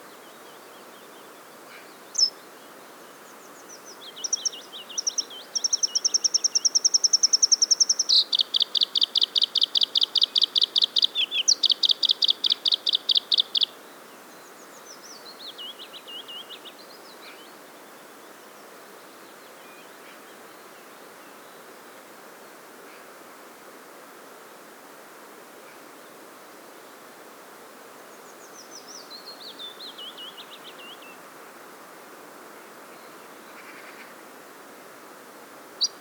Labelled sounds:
Bluethroat (Luscinia svecica)
- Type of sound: song